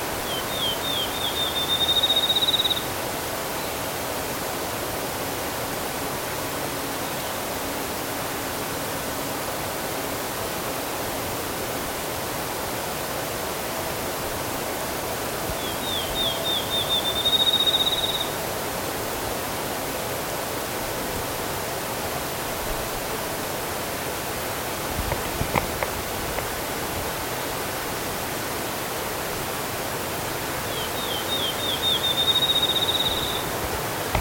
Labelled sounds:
Field Sparrow (Spizella pusilla)
- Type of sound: song